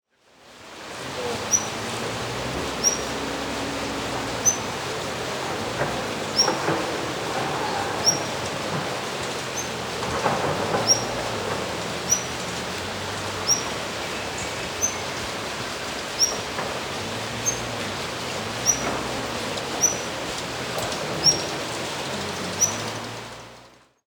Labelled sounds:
Blue-throated Mountaingem (Lampornis clemenciae)
- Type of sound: call
- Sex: male
- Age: adult
- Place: El Punto, Nuevo Zoquiápam, Oaxaca, Mexico
- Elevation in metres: 2900
- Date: 2022-11-21 11:49
- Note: Natural vocalization of high upslurred call notes